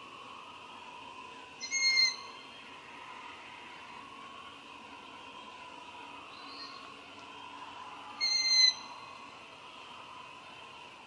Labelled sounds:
Striped Owl (Asio clamator)
- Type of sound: call